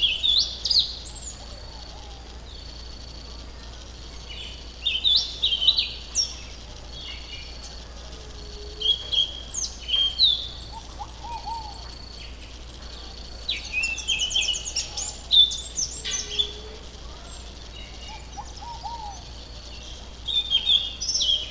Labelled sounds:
Ruddy Pigeon (Patagioenas subvinacea)
- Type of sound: song